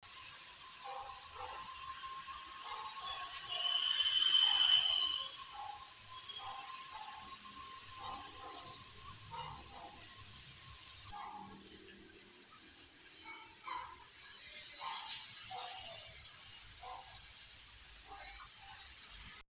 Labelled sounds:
Tropical Kingbird (Tyrannus melancholicus)
- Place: Los Esteros (near Manta), Manta, Manabí, Ecuador
- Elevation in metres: 20
- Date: 2022-06-13 17:07